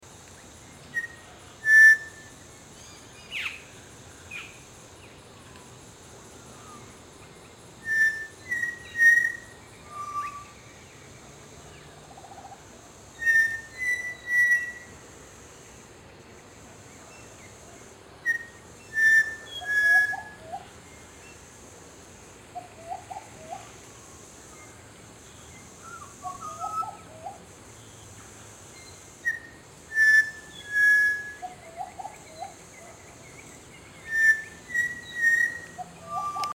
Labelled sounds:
Pied Butcherbird (Cracticus nigrogularis)
- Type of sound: song
- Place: Bilambil Heights, New South Wales, Australia
- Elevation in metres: 0
- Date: 2021-01-22 08:00
- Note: A bird singing in forest behind mangroves